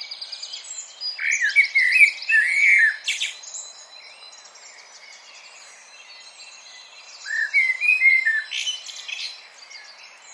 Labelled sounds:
Common Blackbird (Turdus merula)
- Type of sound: song